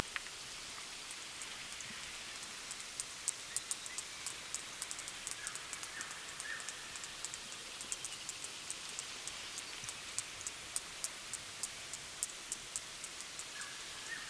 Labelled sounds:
Common Noctule (Nyctalus noctula)
- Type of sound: echolocation, social call
- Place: Hummelstaviken, Trögden, Uppland, Sweden
- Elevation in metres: 0
- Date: 2020-06-04 01:25